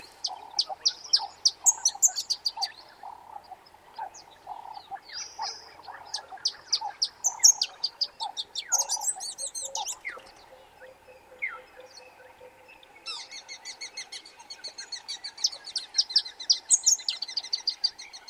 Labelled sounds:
Marico Sunbird (Cinnyris mariquensis)
- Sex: male
- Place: Manyoni, Singida, Tanzania
- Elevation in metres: 1400
- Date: 2014-07-15 07:35